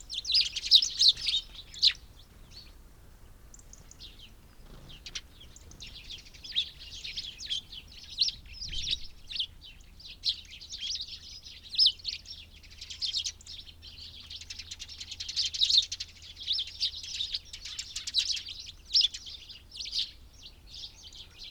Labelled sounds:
Eurasian Tree Sparrow (Passer montanus)
- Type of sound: call